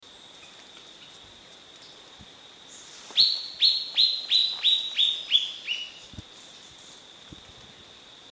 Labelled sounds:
Olivaceous Woodcreeper (Sittasomus griseicapillus)
- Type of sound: call
- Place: Araponga, Minas Gerais, Brazil
- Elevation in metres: 950
- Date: 2013-06-01 08:30